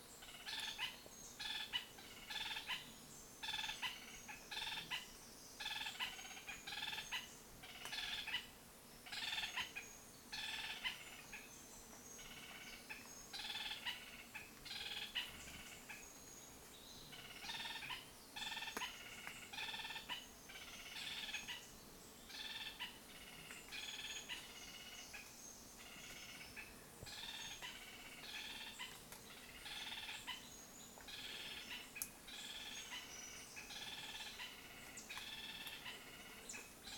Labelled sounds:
McConnell's Spinetail (Synallaxis macconnelli)
- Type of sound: song